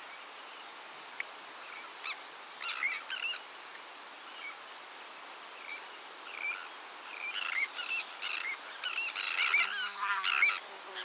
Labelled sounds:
Sandwich Tern (Thalasseus sandvicensis)
- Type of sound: flight call